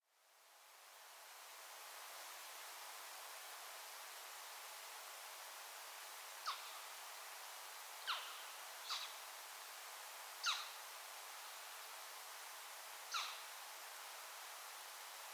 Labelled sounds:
Boreal Owl (Aegolius funereus)
- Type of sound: call, nocturnal flight call
- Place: Hällögern; Västerbotten, Sweden
- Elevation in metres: 10
- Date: 2020-09-29 22:30